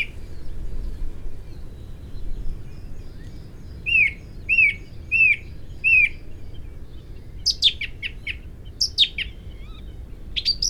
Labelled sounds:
Song Thrush (Turdus philomelos)
- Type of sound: song